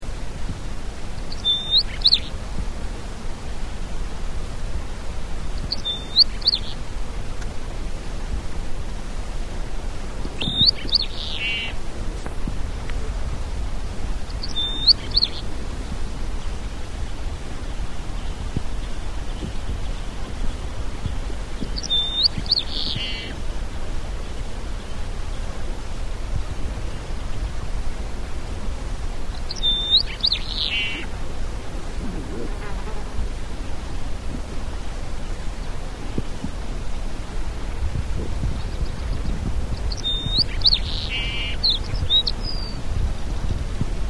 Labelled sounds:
Paramo Pipit (Anthus bogotensis)
- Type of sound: song
- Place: Río Milluni high camp, near Titi Amaya; Inquisivi, La Paz, Bolivia
- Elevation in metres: 3650
- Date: 1993-11-24 8:45
- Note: Certainty: 90%